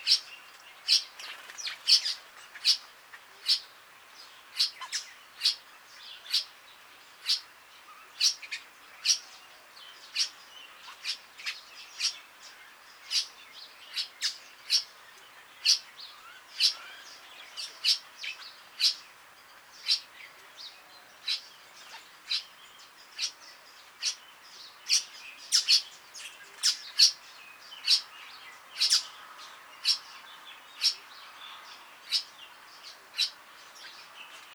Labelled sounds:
Rüppell's Weaver (Ploceus galbula)